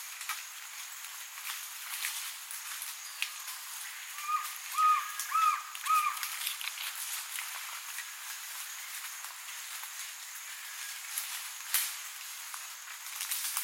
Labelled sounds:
Black-throated Trogon (Trogon rufus)
- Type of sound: call
- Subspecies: rufus
- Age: adult
- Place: Potaro-Siparuni, Guyana
- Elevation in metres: 90
- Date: 2020-01-24 10:55
- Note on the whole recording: Calls from one nearby individual and faint more distant calls from others. Calling briefly before flying off